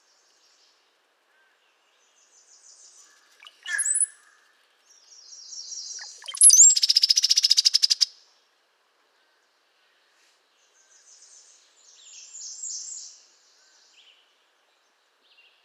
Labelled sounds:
Brown-headed Cowbird (Molothrus ater)